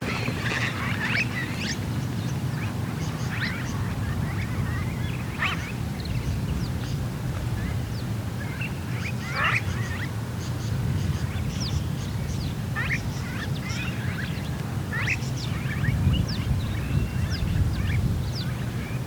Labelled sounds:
Wattled Starling (Creatophora cinerea)
- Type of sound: call
- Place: KIA Lodge, Kilimanjaro, Tanzania
- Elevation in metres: 900
- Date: 2017-02-06 06:50